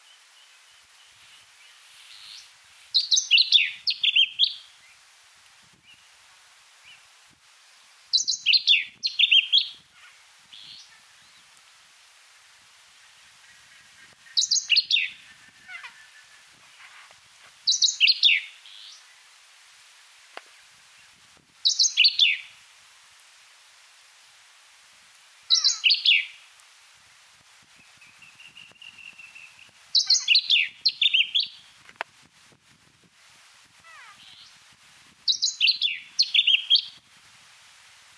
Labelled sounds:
Lemon-bellied Flyrobin (Microeca flavigaster)
- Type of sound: song
- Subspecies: flavigaster
- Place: Kakadu, West Arnhem Shire, Northern Territory, Australia
- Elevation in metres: 50
- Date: 2019-08-30 07:30